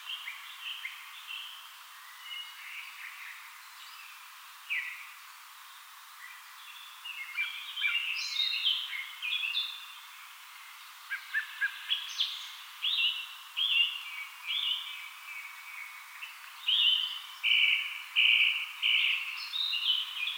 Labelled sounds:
Song Thrush (Turdus philomelos)